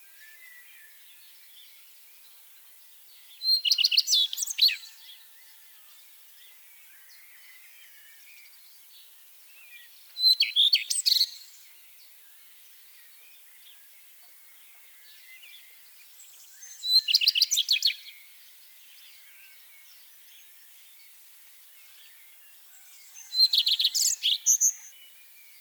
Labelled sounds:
Common Redstart (Phoenicurus phoenicurus)
- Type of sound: song